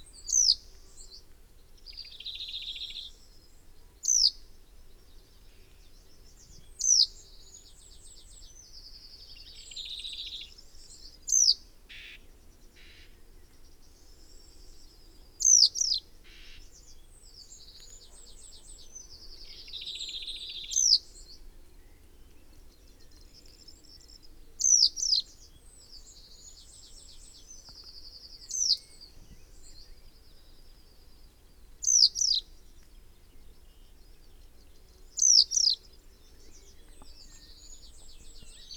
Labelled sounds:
Western Yellow Wagtail (Motacilla flava)
- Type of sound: call